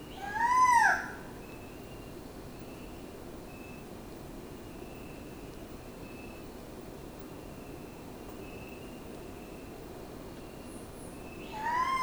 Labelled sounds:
Black-banded Owl (Strix huhula)
- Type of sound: call